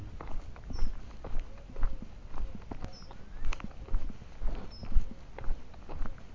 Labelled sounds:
Dunnock (Prunella modularis)
- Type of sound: call
- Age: adult
- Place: Brue Estuary (near Burnham-on-Sea), Somerset, England, United Kingdom
- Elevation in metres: 10
- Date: 2021-11-13 07:19